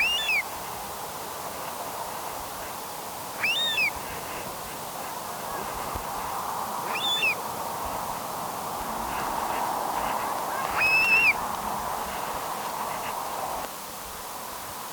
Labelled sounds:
Eurasian Stone-curlew (Burhinus oedicnemus)
- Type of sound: call